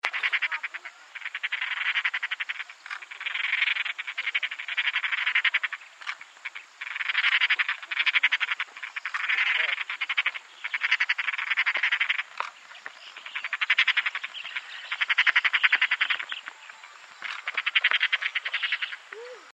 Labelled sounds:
Madagascar Sandgrouse (Pterocles personatus)
- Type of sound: call
- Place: Tulear area, just to the south of the Mangrove Hotel, Madagascar
- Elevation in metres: 20
- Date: 2011-11-07 7:09